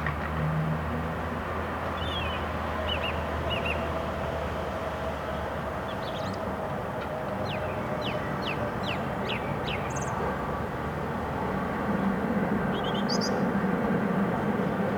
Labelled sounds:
Song Thrush (Turdus philomelos)
- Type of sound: song